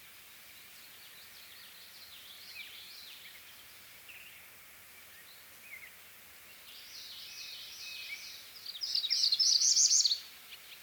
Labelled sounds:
Northern Parula (Setophaga americana)
- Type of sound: song